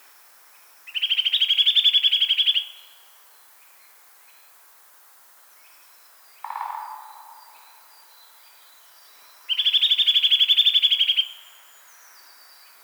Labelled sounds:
Eurasian Nuthatch (Sitta europaea)
- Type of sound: song